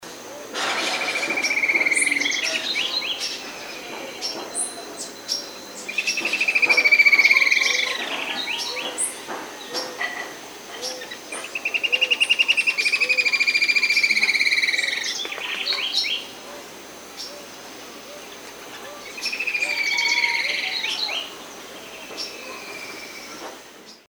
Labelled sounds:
Straight-billed Woodcreeper (Dendroplex picus)
- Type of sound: song
- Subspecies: saturatior
- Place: La Macarena. Meta, Colombia
- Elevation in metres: 255
- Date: 2011-08-10 06:40
- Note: Pair in garden of hotel